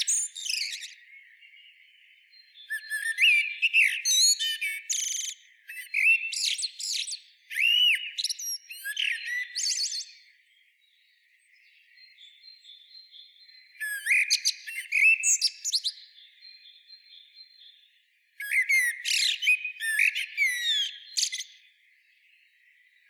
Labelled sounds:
Common Blackbird (Turdus merula)
- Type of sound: song